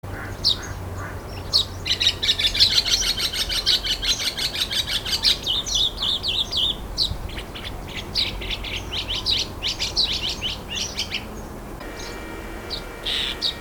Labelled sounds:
Daurian Starling (Agropsar sturninus)
- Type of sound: call, song
- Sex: male
- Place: Sibirtsevo, Chernigovskiy rayon, Primorskiy kray, Russian Federation
- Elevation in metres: 70
- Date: 2015-05-25 08:00